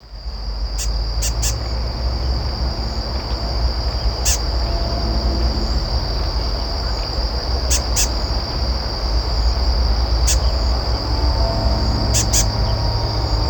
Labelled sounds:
Swamp Flycatcher (Muscicapa aquatica)
- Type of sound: call
- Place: Kigali, Kicukiro, Kigali City, Rwanda
- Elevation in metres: 1400
- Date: 2023-08-02 08:00
- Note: Two birds flying around in the reeds